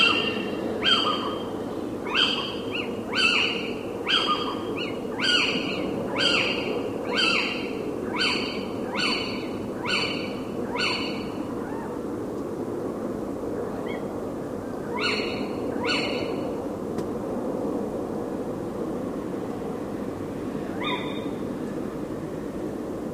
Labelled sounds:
Little Owl (Athene noctua)
- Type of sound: call